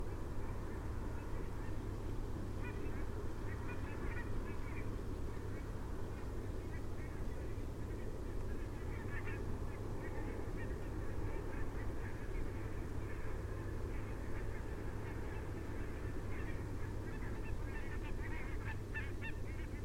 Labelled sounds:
Barnacle Goose (Branta leucopsis)
- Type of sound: flight call, nocturnal flight call
- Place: North Norfolk District (near Blakeney), Norfolk, England, United Kingdom
- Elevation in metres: 0
- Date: 2019-10-27 21:40